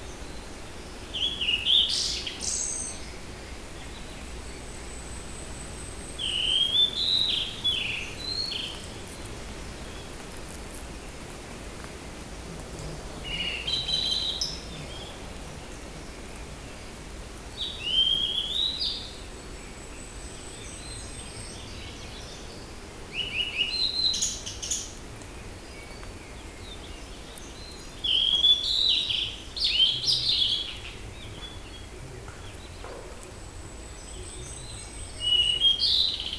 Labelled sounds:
Blue-and-white Flycatcher (Cyanoptila cyanomelana)
- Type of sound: song